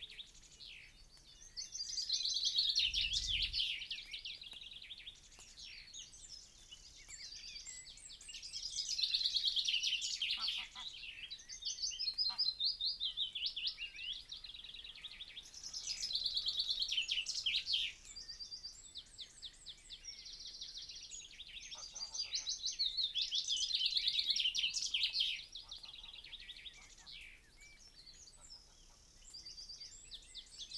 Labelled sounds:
Common Chaffinch (Fringilla coelebs)
- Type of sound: song